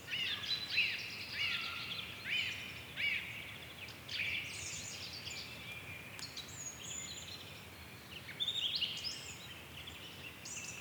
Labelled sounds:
Song Thrush (Turdus philomelos)
- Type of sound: song